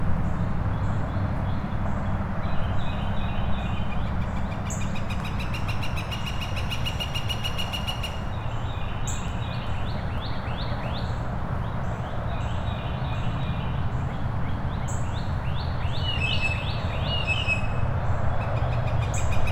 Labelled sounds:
Northern Flicker (Colaptes auratus)
- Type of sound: song
- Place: 4 (near Shreveport), Caddo Parish, Louisiana. Stoner west woods, United States
- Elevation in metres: 50
- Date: 2015-04-13 16:09